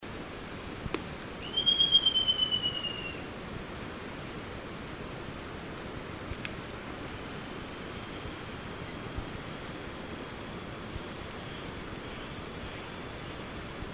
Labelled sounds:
Slaty-crowned Antpitta (Grallaricula nana)
- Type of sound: song
- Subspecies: nana
- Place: Napo: pass of Cord. de los Guacamayos, Ecuador
- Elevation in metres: 2300
- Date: 1991-09-04